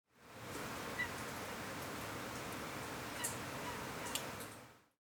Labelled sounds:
Eurasian Coot (Fulica atra)
- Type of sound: nocturnal flight call
- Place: Cordes-sur-Ciel, Tarn, Occitanie, France
- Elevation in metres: 280
- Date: 2023-03-12 03:05
- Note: High-pass filtered. dc-r302 stereo clippy em272